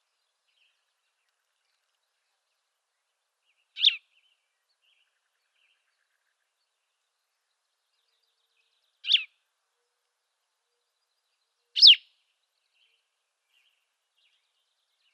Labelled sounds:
Plumbeous Vireo (Vireo plumbeus)
- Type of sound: song